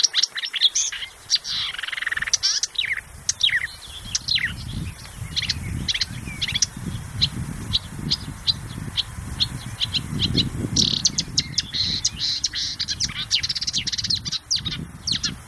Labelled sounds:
Marsh Warbler (Acrocephalus palustris)
- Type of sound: song